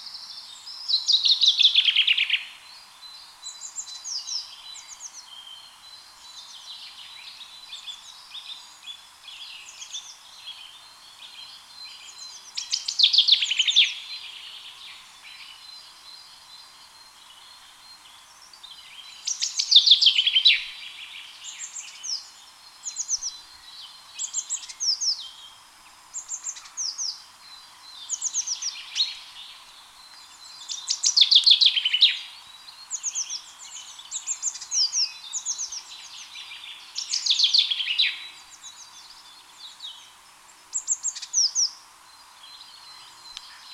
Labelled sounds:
Common Chaffinch (Fringilla coelebs)
- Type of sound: song